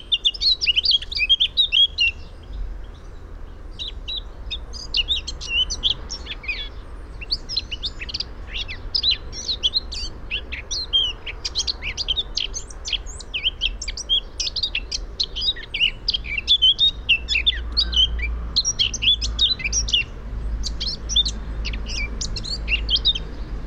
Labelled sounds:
Eurasian Blackcap (Sylvia atricapilla)
- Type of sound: song